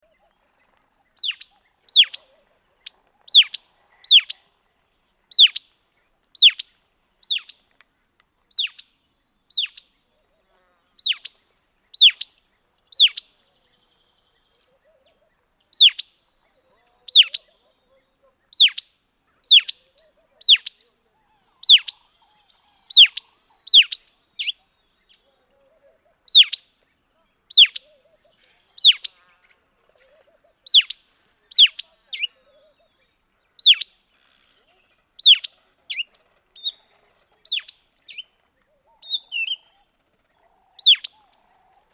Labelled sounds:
White-browed Scrub Robin (Cercotrichas leucophrys)
- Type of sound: song
- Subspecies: leucoptera
- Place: Yabello - Mega Road, 26 km south of Yabello, Ethiopia
- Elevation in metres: 1500
- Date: 2015-01-07 06:50
- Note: songs from a bird perched hidden in a large bush in fairly open thornscrub